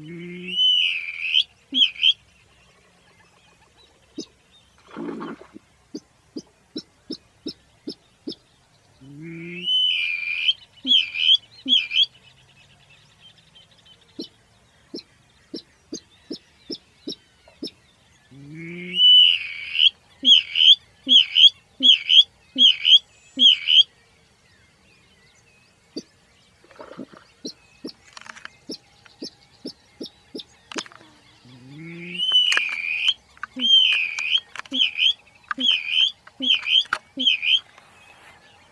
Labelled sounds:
Plumbeous Rail (Pardirallus sanguinolentus)
- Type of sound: song